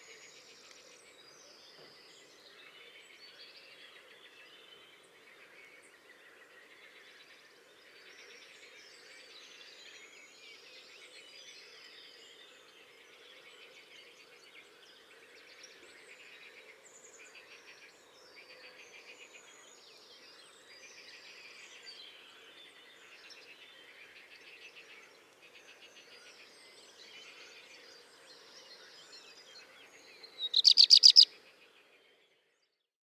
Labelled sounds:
Black Redstart (Phoenicurus ochruros)
- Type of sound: song